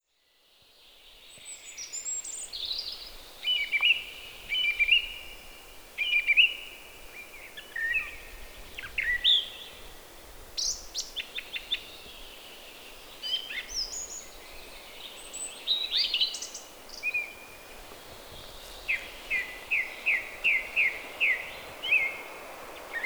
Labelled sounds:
Song Thrush (Turdus philomelos)
- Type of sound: song
- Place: Ruotila, Kouvola, Kymenlaakso, Finland
- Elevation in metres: 40
- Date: 2018-04-27 20:08